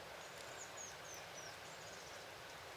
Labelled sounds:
Bronze-tailed Thornbill (Chalcostigma heteropogon)
- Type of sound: flight call
- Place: Guasca, Cundinamarca, Colombia
- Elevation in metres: 3400
- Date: 2019-07-21 06:30